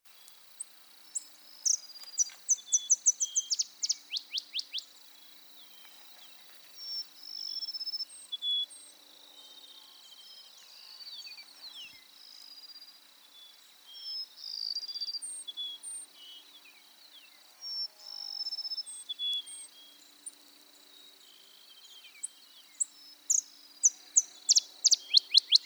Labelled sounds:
Botteri's Sparrow (Peucaea botterii)
- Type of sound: song
- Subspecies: arizonae
- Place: Las Cienegas National Conservation Area, Arizona, United States
- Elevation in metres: 1400
- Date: 2011-08-19 07:23